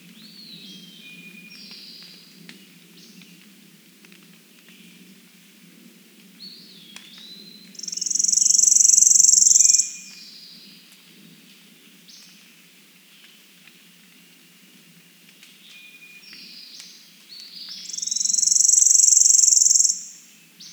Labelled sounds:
Worm-eating Warbler (Helmitheros vermivorum)
- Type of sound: song